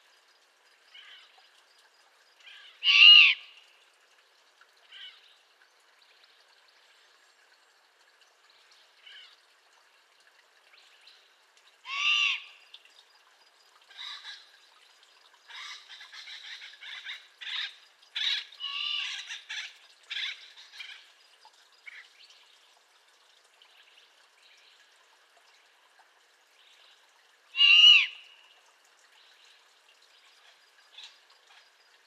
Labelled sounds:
Great Horned Owl (Bubo virginianus)
- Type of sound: begging call